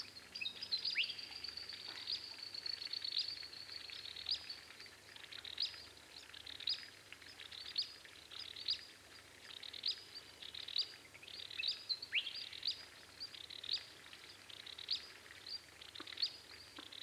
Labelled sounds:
Black-fronted Dotterel (Elseyornis melanops)
- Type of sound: call